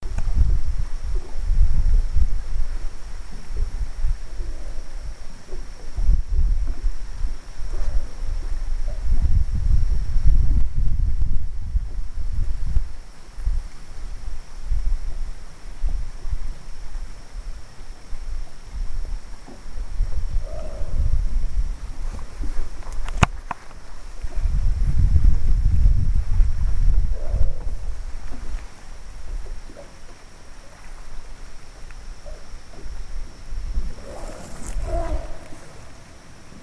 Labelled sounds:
White-eared Night Heron (Gorsachius magnificus)
- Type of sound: call
- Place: Ba Be National Park, Ba Be District, Bac Kan province, Vietnam
- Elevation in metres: 260
- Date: 2015-03-07 19:00
- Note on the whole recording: A very poor recording, but currently no other samples of this species uploaded. At least 5 birds flying around and calling at nightfall, shortly after leaving their daytime roost sites